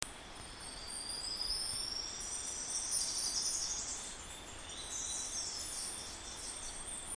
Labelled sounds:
Three-striped Warbler (Basileuterus tristriatus)
- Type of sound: song
- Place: La Luchata, above Galan, Serrania de los Yariguies, Santander, Colombia
- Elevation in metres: 2000